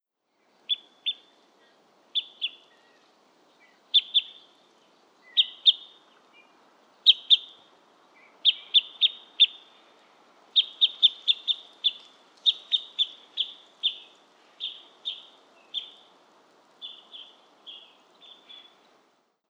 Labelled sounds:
Parrot Crossbill (Loxia pytyopsittacus)
- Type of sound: flight call
- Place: Stor-Bränntjärnmyran, Vindeln Municipality, Västerbottens län, Sweden
- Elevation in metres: 220
- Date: 2021-09-30 08:00